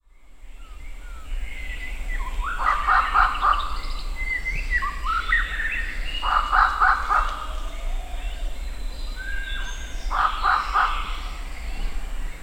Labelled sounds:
Grey Peacock-Pheasant (Polyplectron bicalcaratum)
- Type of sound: call
- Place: Thi Nuey Station, Thung Yai Naresuan Wildlife Sanctuary, Thailand
- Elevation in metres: 800
- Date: 2015-04-15 08:45